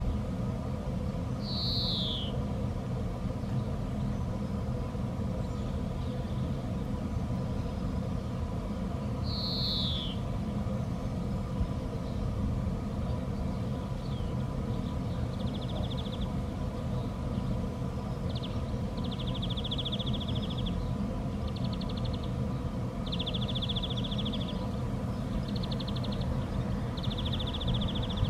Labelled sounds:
European Greenfinch (Chloris chloris)
- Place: Malvern Hills District (near Wichenford), Worcestershire, England, United Kingdom
- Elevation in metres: 70
- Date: 2022-04-04 06:00